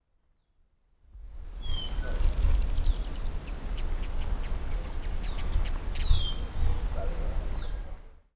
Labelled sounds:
White-tipped Swift (Aeronautes montivagus)
- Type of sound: flight call
- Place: Cundinamarca: 5 km NNE Guayabetal, Monterredond-El Calvario Rd., Colombia
- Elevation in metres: 1500
- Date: 2016-01-16 17:35